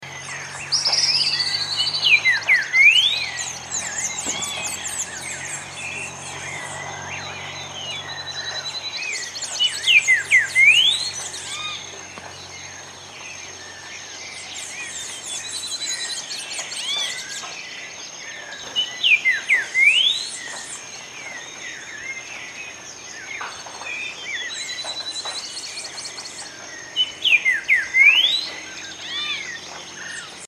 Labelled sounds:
Cinnamon-bellied Saltator (Saltator grandis)
- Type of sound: song
- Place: Los Chiles, Provincia de Alajuela, Costa Rica
- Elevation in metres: 50
- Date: 2019-07-18 07:00